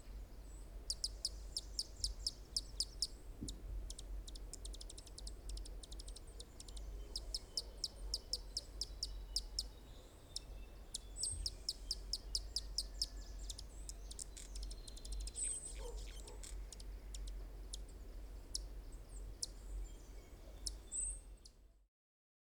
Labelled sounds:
White-eared Hummingbird (Basilinna leucotis)